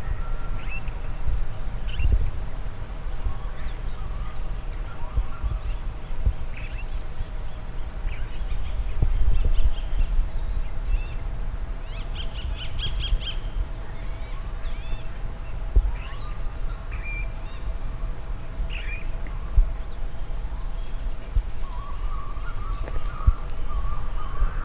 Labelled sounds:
Roadside Hawk (Rupornis magnirostris)